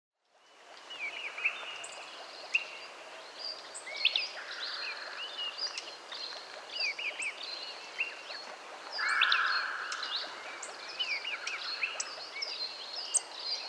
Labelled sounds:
Fire-eyed Diucon (Pyrope pyrope)
- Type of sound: song
- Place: PN Puyehue-Aguas Calientes, X Región, Chile
- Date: 2018-12-03 08:00
- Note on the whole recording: Song perched